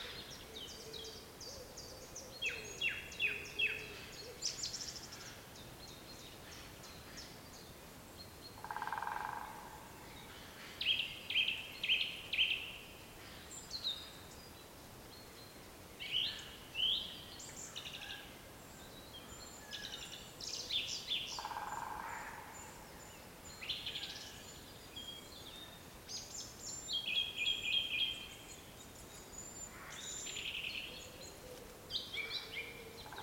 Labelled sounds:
Song Thrush (Turdus philomelos)
- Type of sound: song